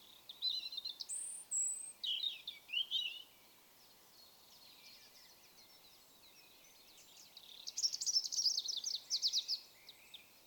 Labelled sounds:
European Robin (Erithacus rubecula)
- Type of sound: song